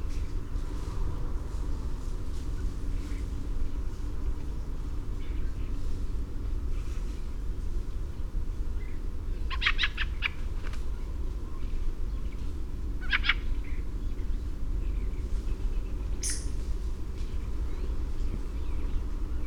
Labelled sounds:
Fieldfare (Turdus pilaris)